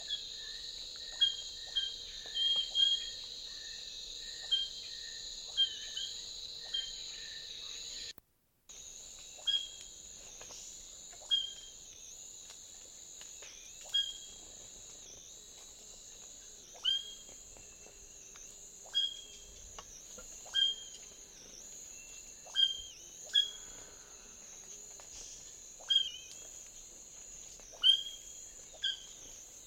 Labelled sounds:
Chestnut Wattle-eye (Platysteira castanea)
- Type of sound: call
- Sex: male
- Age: adult
- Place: Bomassa research camp. WCS headquarters for Nouabalé-Ndoki National Park, Congo (Brazzaville)
- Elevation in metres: 360
- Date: 1994-05-14 09:45